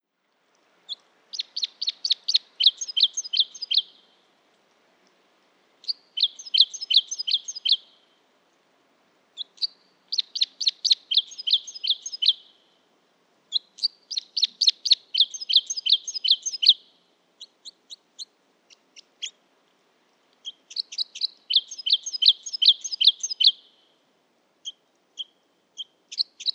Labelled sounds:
Red Crossbill (Loxia curvirostra)
- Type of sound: song
- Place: Åsmyran, Umeå, Västerbottens län, Sweden
- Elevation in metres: 50
- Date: 2022-01-16 08:00